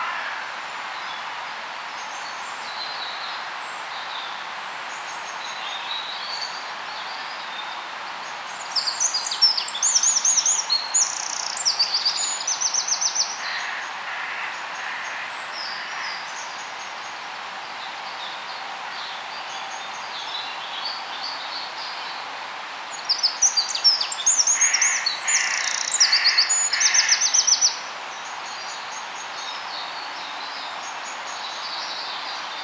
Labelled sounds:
Eurasian Wren (Troglodytes troglodytes)
- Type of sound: song